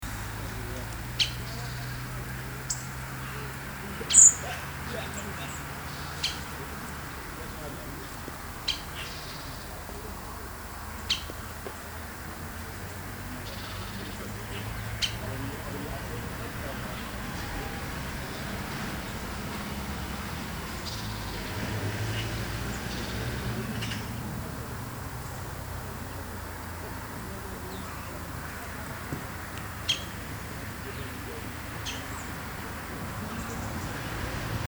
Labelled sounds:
Syrian Woodpecker (Dendrocopos syriacus)
- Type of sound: call
- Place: Ağgöl Milli Parkı, Azerbaijan
- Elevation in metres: 20
- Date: 2015-01-20 10:00